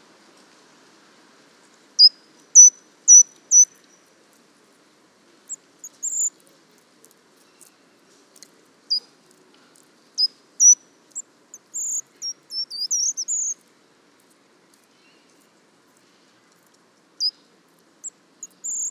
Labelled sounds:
Short-toed Treecreeper (Certhia brachydactyla)